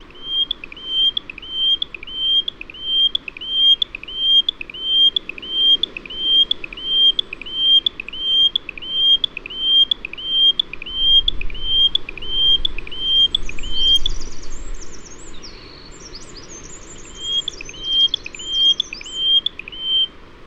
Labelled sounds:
Taiwan Bush Warbler (Locustella alishanensis)
- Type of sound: song
- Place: Hehuanshan, Taiwan
- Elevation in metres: 3100
- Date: 1999-05-26 07:00